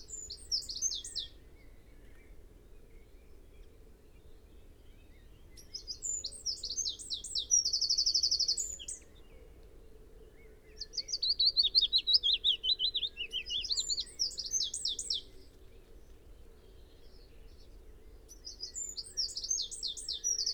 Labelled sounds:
Willow Warbler (Phylloscopus trochilus)